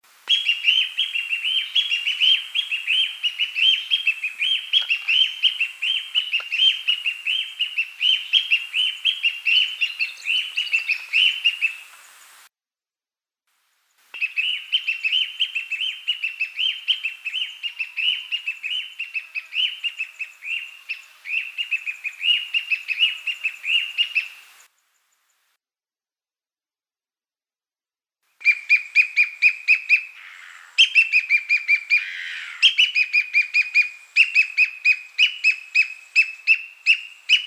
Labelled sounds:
White-breasted Mesite (Mesitornis variegatus)
- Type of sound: song
- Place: Ampijoroa Station, Ankarafonsika NP, Mahajanga Prov., Madagascar
- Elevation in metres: 320
- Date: 2001-11-13